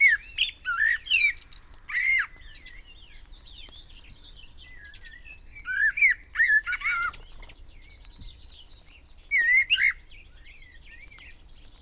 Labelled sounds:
Common Blackbird (Turdus merula)
- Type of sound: song